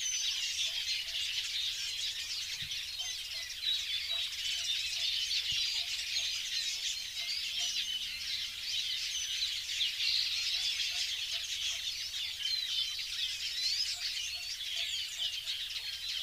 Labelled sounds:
Common Linnet (Linaria cannabina)